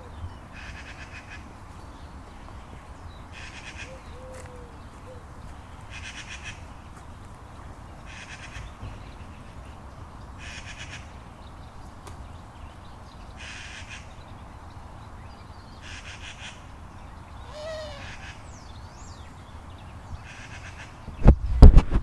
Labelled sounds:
Eurasian Magpie (Pica pica)
- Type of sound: call